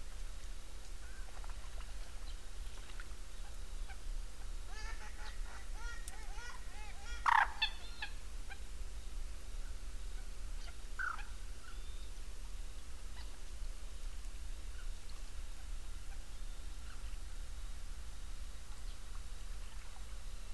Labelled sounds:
Common Moorhen (Gallinula chloropus)
- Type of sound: call